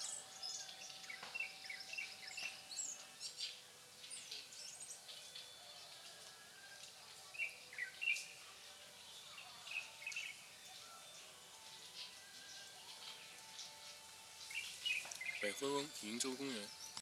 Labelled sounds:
Asian Brown Flycatcher (Muscicapa dauurica)
- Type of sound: subsong